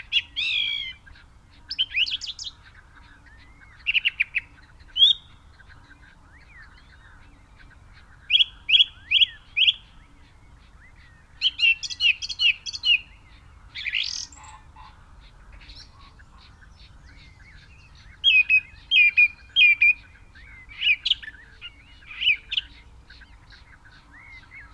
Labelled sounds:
Song Thrush (Turdus philomelos)
- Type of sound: song